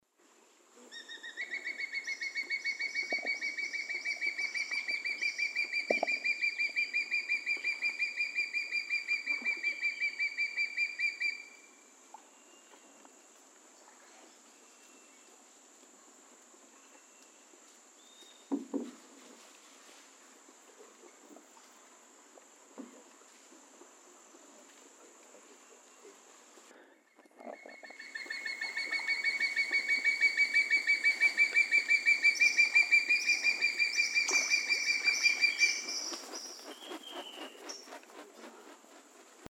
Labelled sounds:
Great Black Hawk (Buteogallus urubitinga)
- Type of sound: call
- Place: Hato Pinero, Cojedes, Venezuela
- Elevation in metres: 70
- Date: 2008-01-27 08:00
- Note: Two calls (in alarm to our presence?) from one of two birds, followed by wingbeats of one of the two